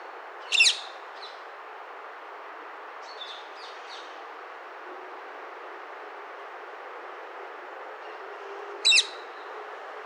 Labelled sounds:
Rose-ringed Parakeet (Psittacula krameri)
- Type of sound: alarm call, call, flight call
- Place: Arrondissement du Havre (near Le Havre), Seine-Maritime, Normandie, France
- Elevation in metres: 30
- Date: 2023-12-14 16:23